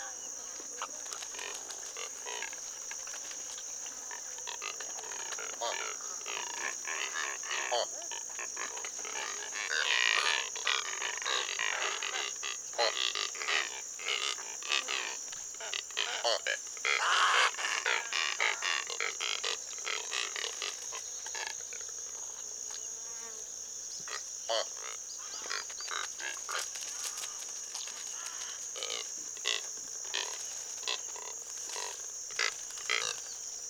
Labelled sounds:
Neotropic Cormorant (Nannopterum brasilianum)
- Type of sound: call